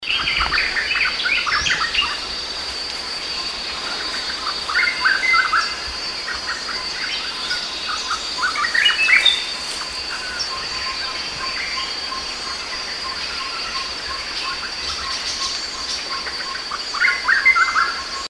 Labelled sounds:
Little Greenbul (Eurillas virens)
- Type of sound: call, song
- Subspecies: virens
- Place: Korup National Park, Cameroon
- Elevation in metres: 100
- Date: 2012-03-30